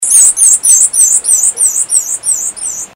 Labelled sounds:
White-eared Ground Sparrow (Melozone leucotis)
- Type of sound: song
- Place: Hotel Bougainvillea, San Jose, Costa Rica
- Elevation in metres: 1200
- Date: 2012-06-28
- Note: missed the start of this song